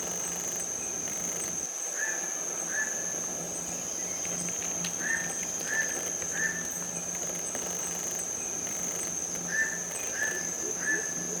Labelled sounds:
Andaman Crake (Rallina canningi)
- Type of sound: song
- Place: Laxmipur_North_Andaman_Island_India, India
- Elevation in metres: 19
- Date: 2022-03-18 17:15